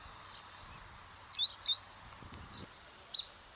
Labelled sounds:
Green Sandpiper (Tringa ochropus)
- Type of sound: call
- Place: Paul de Lagos, Lagos, Faro, Portugal
- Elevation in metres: 30
- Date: 2022-08-18 12:27